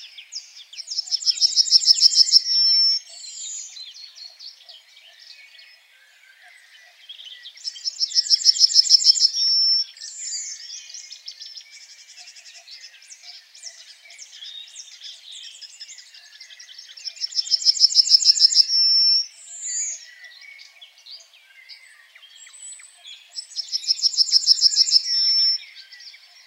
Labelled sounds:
Yellowhammer (Emberiza citrinella)
- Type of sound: song